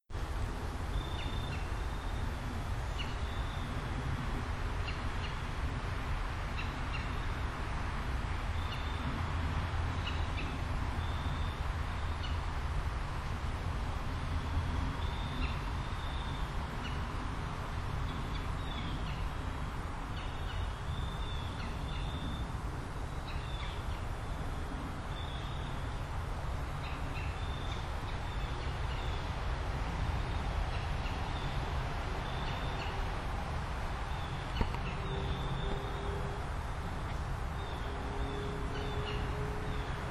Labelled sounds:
Red-bellied Woodpecker (Melanerpes carolinus)
- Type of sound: call
- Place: Rockefeller State Park Preserve, Sleepy Hollow, New York, United States
- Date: 2010-10-10 15:45